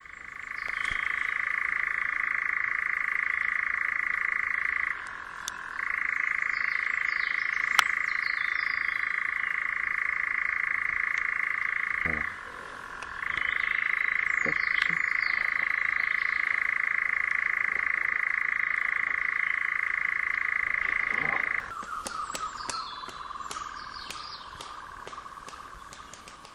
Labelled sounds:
European Nightjar (Caprimulgus europaeus)
- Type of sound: song
- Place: Gmina Milicz (near Sułów), Milicz County, Lower Silesian Voivodeship, Poland
- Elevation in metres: 100
- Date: 2014-06-28 03:50
- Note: Compilation of two jointed recordings